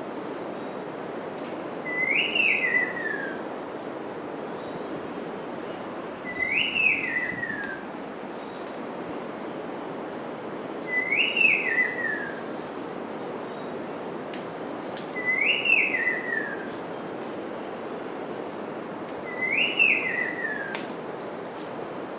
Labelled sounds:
Slate-colored Grosbeak (Saltator grossus)
- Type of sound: song